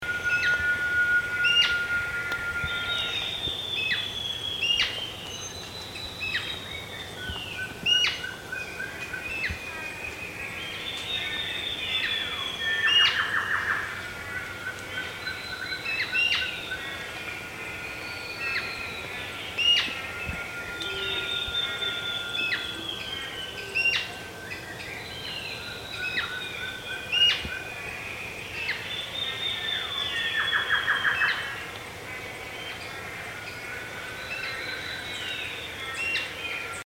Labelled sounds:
Amazonian Royal Flycatcher (Onychorhynchus coronatus)
- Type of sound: song
- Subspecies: castelnaui
- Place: Parauapebas, State of Pará, Brazil
- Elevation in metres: 200
- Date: 2019-09-30 07:00